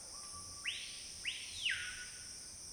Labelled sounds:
Screaming Piha (Lipaugus vociferans)
- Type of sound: alarm call
- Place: Fitzcarrald, Manú Province, Madre de Dios, Peru
- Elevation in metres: 360
- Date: 2017-10-26 16:30